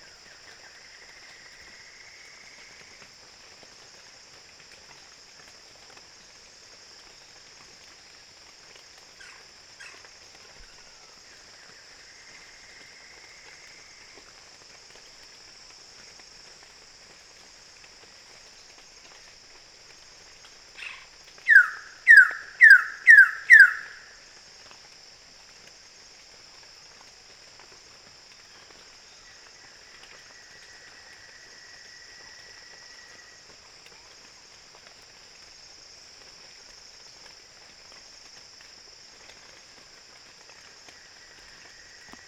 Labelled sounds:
Wilson's Bird-of-paradise (Diphyllodes respublica)
- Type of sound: song